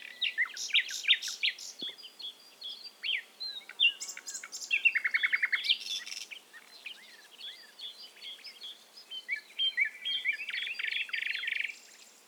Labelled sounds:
Common Nightingale (Luscinia megarhynchos)
- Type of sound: song